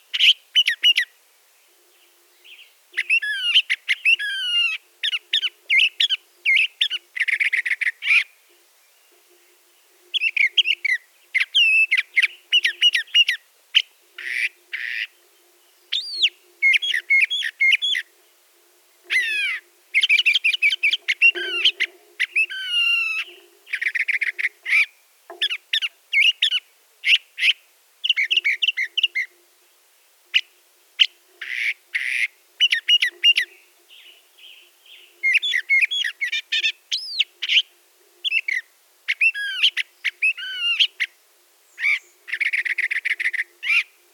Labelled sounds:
Crissal Thrasher (Toxostoma crissale)
- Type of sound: song